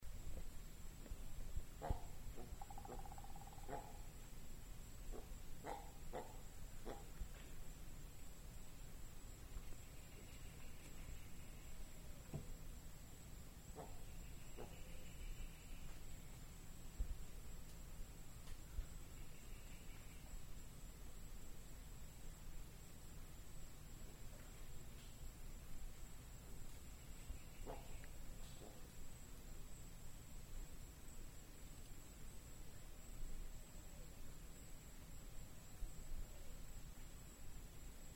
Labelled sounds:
Bare-throated Tiger Heron (Tigrisoma mexicanum)
- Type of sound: call
- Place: Bocas del Atrato, Turbo, Antioquia, Colombia
- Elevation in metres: 0
- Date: 2012-07-04 17:00